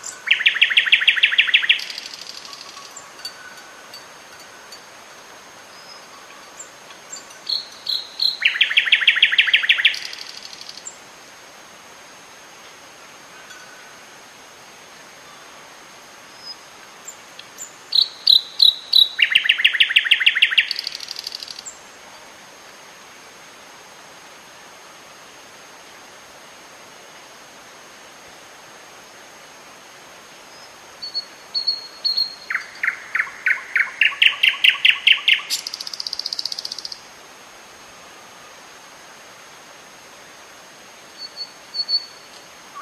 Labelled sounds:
Thrush Nightingale (Luscinia luscinia)
- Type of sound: song